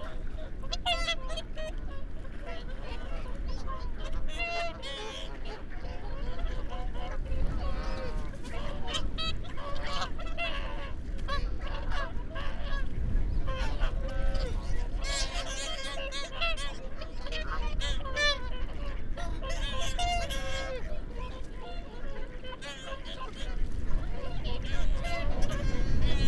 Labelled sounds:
Whooper Swan (Cygnus cygnus)